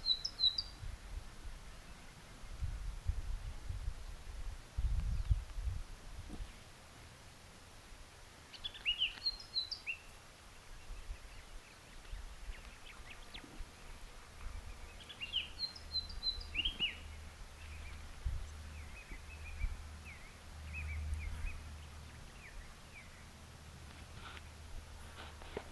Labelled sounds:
Chestnut-vented Warbler (Curruca subcoerulea)
- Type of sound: call